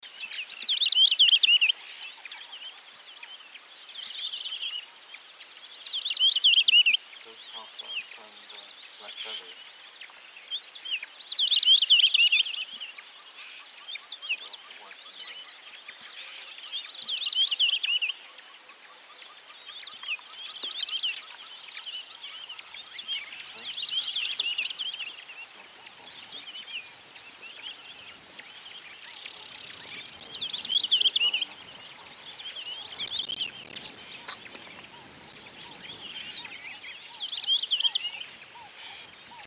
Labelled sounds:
Ashy Cisticola (Cisticola cinereolus)
- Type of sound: song
- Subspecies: schillingsi
- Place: Tsavo West National Park, Taita-Taveta County, Kenya
- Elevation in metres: 900
- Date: 2018-12-09 09:44